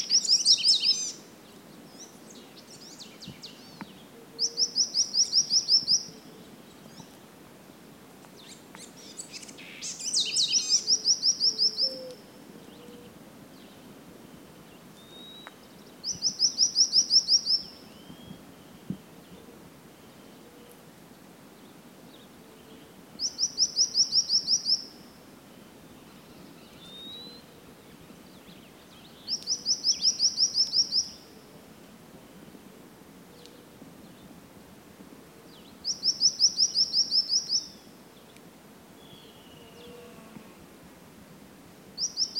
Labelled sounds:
White-browed Gnatcatcher (Polioptila bilineata)
- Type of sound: song